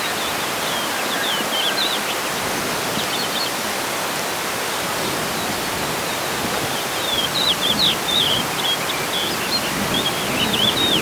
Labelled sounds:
Crested Lark (Galerida cristata)
- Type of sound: flight call
- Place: Cabanas de Tavira (near Cabanas), Tavira, Faro, Portugal
- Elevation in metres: 0
- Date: 2019-05-04 12:23